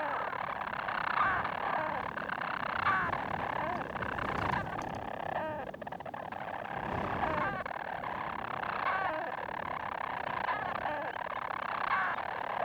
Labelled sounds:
European Storm Petrel (Hydrobates pelagicus)
- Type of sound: song